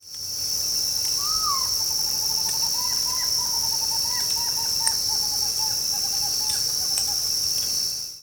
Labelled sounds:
Tropical Screech Owl (Megascops choliba)
- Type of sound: call
- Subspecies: uruguaii
- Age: adult
- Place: Camping Puerto Arenas, departamento San Javier, Misiones, Argentina
- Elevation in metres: 100
- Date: 2018-01-11 01:10
- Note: Un individuo vocalizando en borde selva, selva ribereña del Río Uruguay